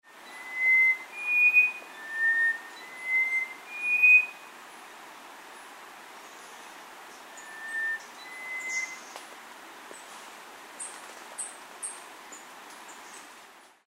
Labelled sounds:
Chestnut-breasted Wren (Cyphorhinus thoracicus)
- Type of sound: song
- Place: DCS Campoalegre - Carretera entrada San Vicente, Santa Rosa de Cabal, Risaralda, Colombia
- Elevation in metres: 2600
- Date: 2019-12-08 10:00